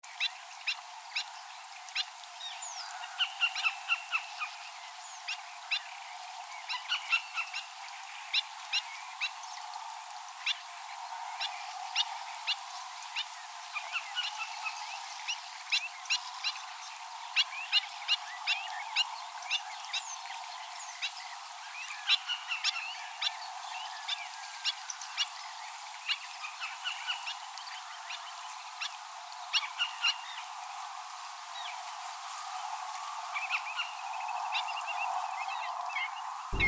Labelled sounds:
Western Marsh Harrier (Circus aeruginosus)
- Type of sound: flight call
- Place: Kazaly District, Kyzylorda Province, Kazakhstan
- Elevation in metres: 90
- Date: 2014-05-16 05:30